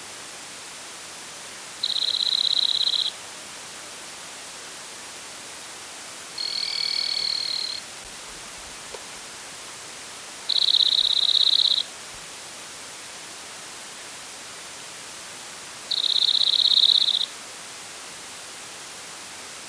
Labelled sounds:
Rock Wren (Salpinctes obsoletus)
- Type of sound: song